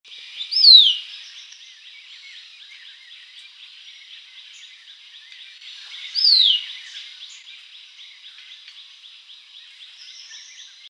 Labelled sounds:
Buff-breasted Babbler (Pellorneum tickelli)
- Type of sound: call
- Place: Doi Chiang Dao, Thailand
- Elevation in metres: 1700
- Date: 2012-03-28